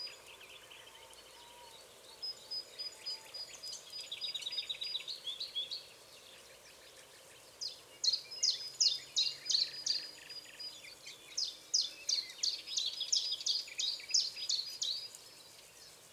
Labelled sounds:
Common Chiffchaff (Phylloscopus collybita)
- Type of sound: song